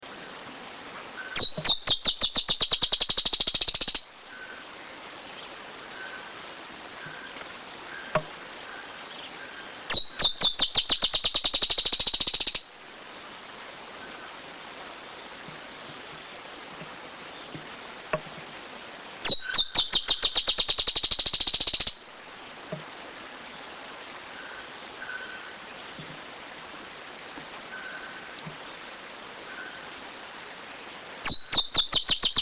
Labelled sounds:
Dusky-tailed Antbird (Drymophila malura)
- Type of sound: song
- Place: Gleba maior Reserva Biológica Estadual do Sassafrás, Doutor Pedrinho, Santa Catarina, Brazil
- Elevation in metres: 920
- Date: 2007-10-06 13:43